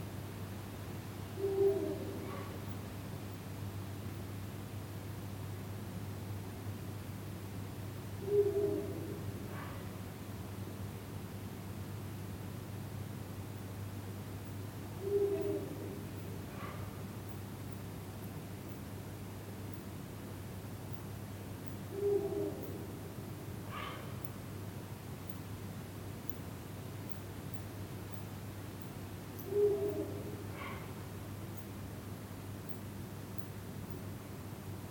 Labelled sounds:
Eurasian Eagle-Owl (Bubo bubo)
- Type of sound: begging call, song
- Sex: female, male
- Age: adult, juvenile
- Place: Kalmthout, Antwerpen, Vlaanderen, Belgium
- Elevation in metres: 20
- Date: 2020-08-30 02:00